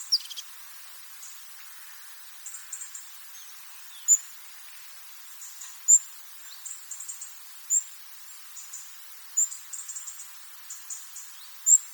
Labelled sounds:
European Crested Tit (Lophophanes cristatus)
- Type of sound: call
- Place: Briteiros (Santo Estêvão), Guimarães, Braga, Portugal
- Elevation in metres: 130
- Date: 2021-12-29 15:23